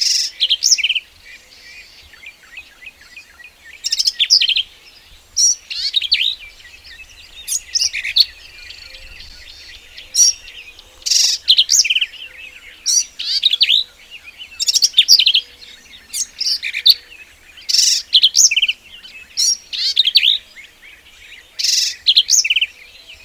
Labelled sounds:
Black-capped Vireo (Vireo atricapilla)
- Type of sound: song